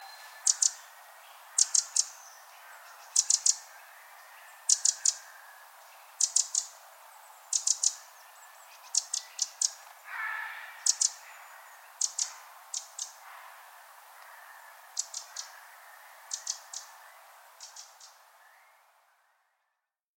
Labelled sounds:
Eurasian Wren (Troglodytes troglodytes)
- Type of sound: call
- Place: Cudrefin, Broye-Vully, Vaud, Switzerland
- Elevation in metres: 420
- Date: 2016-01-03 08:30